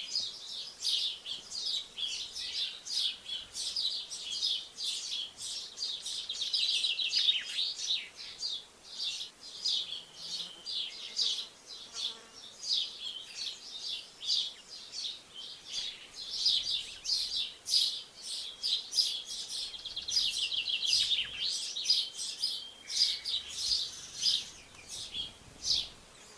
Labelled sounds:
House Sparrow (Passer domesticus)